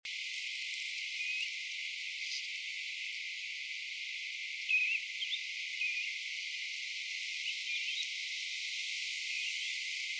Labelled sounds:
Semipalmated Plover (Charadrius semipalmatus)
- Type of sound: call, flight call
- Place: Parque de Campismo, Corvo, Açores, Portugal
- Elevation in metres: 10
- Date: 2020-10-25 09:00
- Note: Calls of a migrant Semi-palmated Plover with two Ringed Plovers, the calls are third and sixth calls, the rest are Ringed Plovers